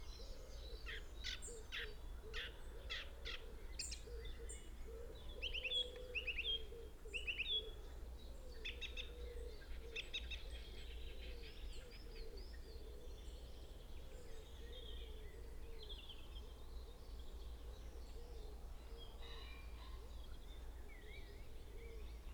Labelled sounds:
Song Thrush (Turdus philomelos)
- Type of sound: song
- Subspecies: clarkei
- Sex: male
- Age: adult
- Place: Ryedale District, (near West Lutton), North Yorkshire, England, United Kingdom
- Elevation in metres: 100
- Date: 2021-04-19 07:50